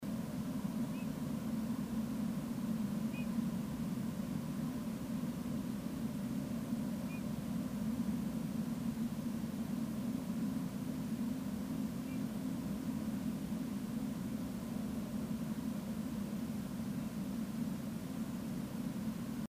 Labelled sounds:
Eurasian Bullfinch (Pyrrhula pyrrhula)
- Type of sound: nocturnal flight call
- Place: Białystok, Białystok, podlaskie, Poland
- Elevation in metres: 150
- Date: 2019-10-30 3:30
- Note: Recorded with Olympus LS-11